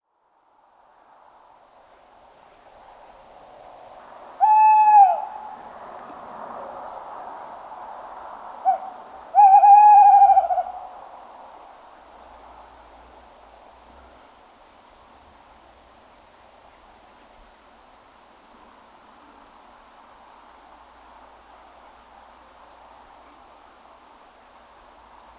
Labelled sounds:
Tawny Owl (Strix aluco)
- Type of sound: song
- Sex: male
- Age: adult
- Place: Viborg, Viborg Municipality, Central Denmark Region, Denmark
- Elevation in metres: 40
- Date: 2023-01-22 21:19